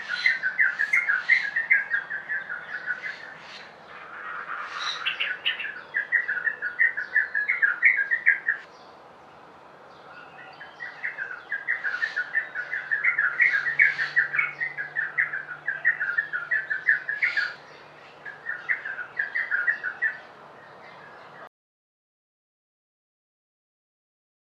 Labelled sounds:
Yellow-vented Bulbul (Pycnonotus goiavier)
- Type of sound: song